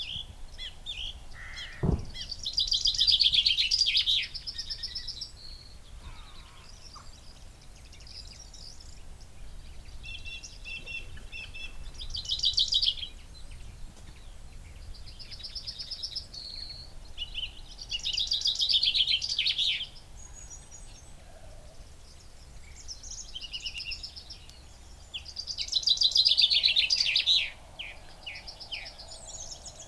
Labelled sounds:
Common Chaffinch (Fringilla coelebs)
- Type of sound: song
- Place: Ryedale District (near West Lutton), North Yorkshire, England, United Kingdom
- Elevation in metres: 90
- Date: 2017-02-12 06:55